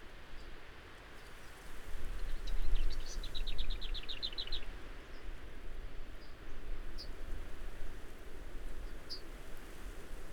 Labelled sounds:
Lesser Whitethroat (Curruca curruca)
- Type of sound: song